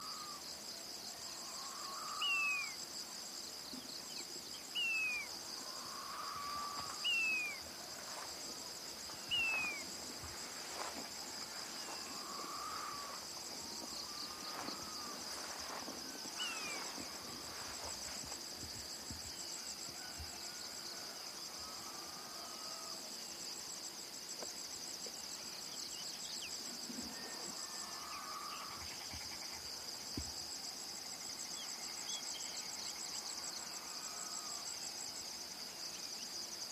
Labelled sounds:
King Quail (Synoicus chinensis)
- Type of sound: pew notes, plus snore
- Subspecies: lineatus
- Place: Foema, Fuiloro plateau, Lautem, East Timor
- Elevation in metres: 400
- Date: 2006-04-26 09:00
- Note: Common in long grass and sedge, in wet season